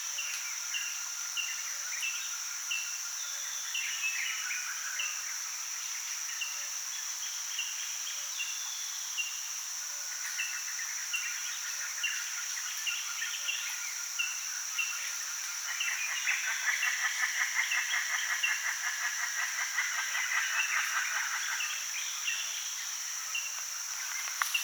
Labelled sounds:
Piping Hornbill (Bycanistes fistulator)
- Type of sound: call